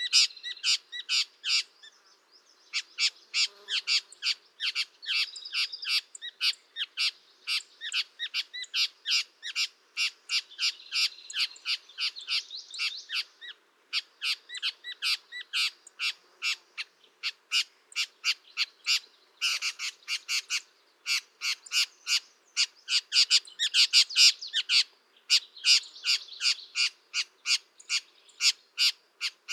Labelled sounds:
Chinese Babax (Pterorhinus lanceolatus)
- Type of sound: call